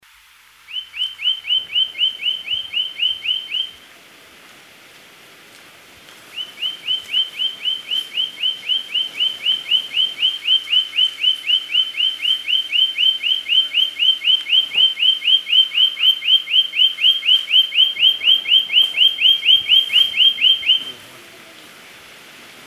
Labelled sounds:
Grey-chested Greenlet (Hylophilus semicinereus)
- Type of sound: song
- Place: Praia do Cajual, Rio Iruá, Parque Nacional do Viruá, Caracaraí, Roraima, Brazil
- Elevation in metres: 40
- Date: 2010-03-25 14:00